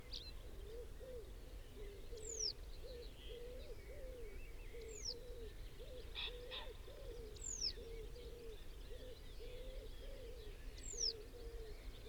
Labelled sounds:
Western Yellow Wagtail (Motacilla flava)
- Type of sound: call, flight call
- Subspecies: flavissima
- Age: adult
- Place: Ryedale District (near Helperthorpe), North Yorkshire, England, United Kingdom
- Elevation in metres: 90
- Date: 2021-05-13 06:05
- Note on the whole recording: Yellow wagtail call ... dpa 4060s in a parabolic to MixPre3 ... background noise